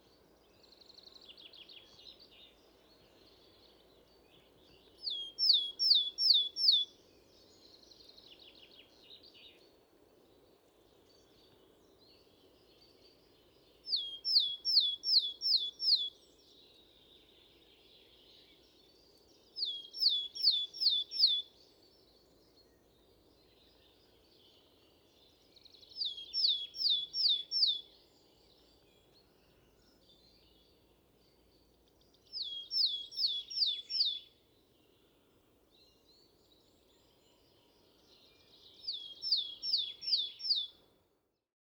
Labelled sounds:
Willow Tit (Poecile montanus)
- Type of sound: song